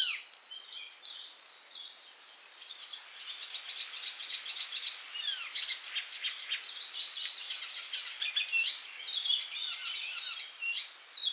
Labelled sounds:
Icterine Warbler (Hippolais icterina)